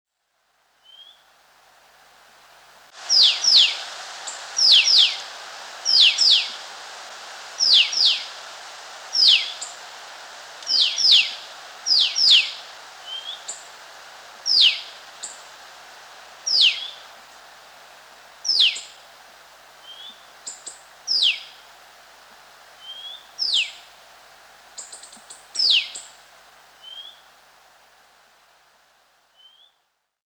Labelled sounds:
Blackish Cuckooshrike (Edolisoma coerulescens)
- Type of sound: song
- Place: Angat, Luzon, Philippines